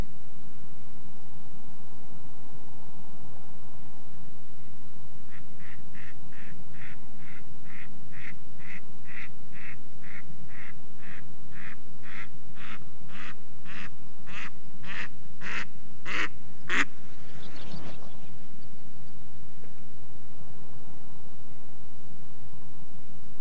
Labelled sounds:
Mallard (Anas platyrhynchos)
- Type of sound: nocturnal flight call
- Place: Tacumshane, Wexford, County Wexford, Ireland
- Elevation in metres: 0
- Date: 2022-03-31 05:00